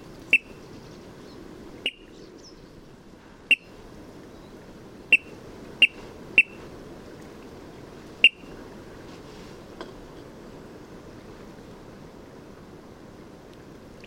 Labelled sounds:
Water Rail (Rallus aquaticus)
- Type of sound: call